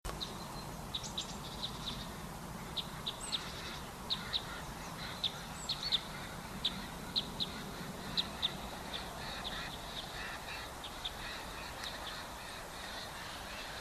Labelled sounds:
Red Crossbill (Loxia curvirostra)
- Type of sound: flight call
- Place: Königstuhl Heidelberg, Germany
- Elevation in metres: 550
- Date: 2019-02-20 11:25